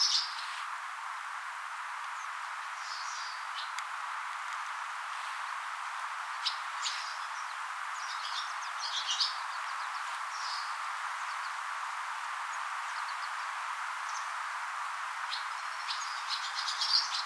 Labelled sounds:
Barn Swallow (Hirundo rustica)
- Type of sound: call